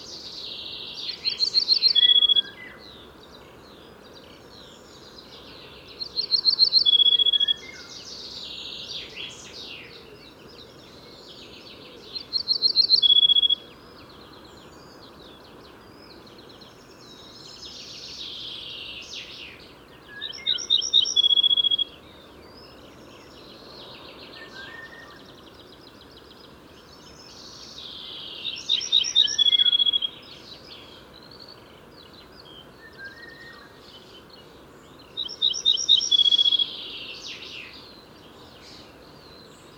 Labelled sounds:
Ortolan Bunting (Emberiza hortulana)
- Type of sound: song